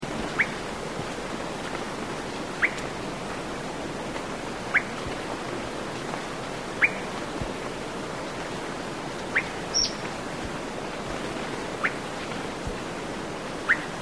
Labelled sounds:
Swainson's Thrush (Catharus ustulatus)
- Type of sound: call
- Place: La Yunga; on road Vallegrande - Masicurí, Santa Cruz, Bolivia
- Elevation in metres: 1450
- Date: 1993-02-08 18:40